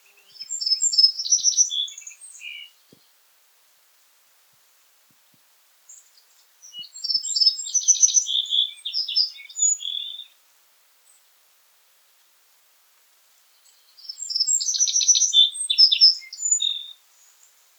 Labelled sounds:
Little Bunting (Emberiza pusilla)
- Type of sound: song
- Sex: male
- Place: Gällivare Municipality, Norrbotten County, Sweden
- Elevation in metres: 380
- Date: 2023-07-02 04:44